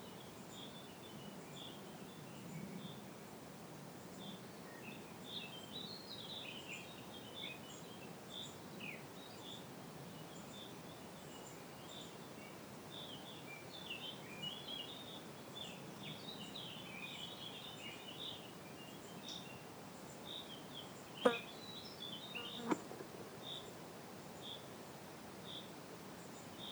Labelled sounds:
Spotted Flycatcher (Muscicapa striata)